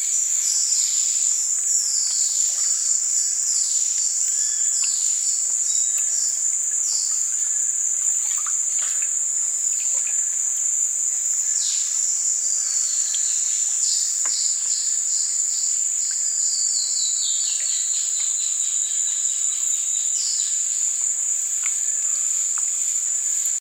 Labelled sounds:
American Pygmy Kingfisher (Chloroceryle aenea)